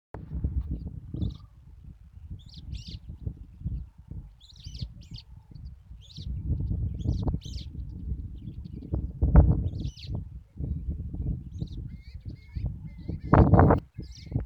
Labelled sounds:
Rufous-tailed Weaver (Histurgops ruficauda)
- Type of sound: call, flight call
- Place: oljoro arusha, Tanzania
- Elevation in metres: 1000
- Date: 2017-07-08 10:56
- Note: habitat:acacia scrub